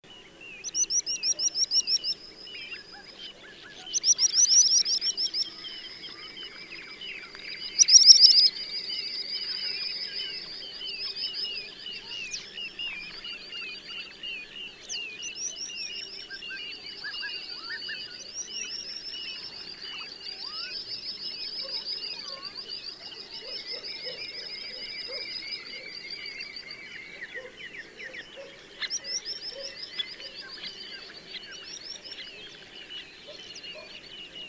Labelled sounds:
Common Sandpiper (Actitis hypoleucos)
- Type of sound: call, flight call
- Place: Sarnens'kyi district, Rivnens'ka oblast, Ukraine
- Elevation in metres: 150
- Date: 2015-05-04 19:00